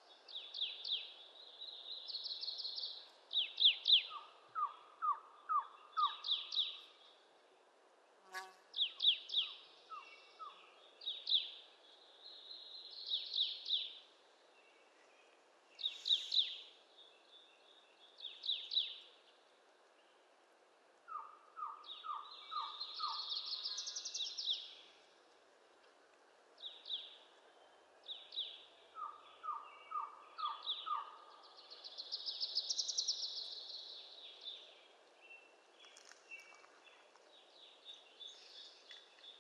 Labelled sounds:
Mountain Trogon (Trogon mexicanus)
- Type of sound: song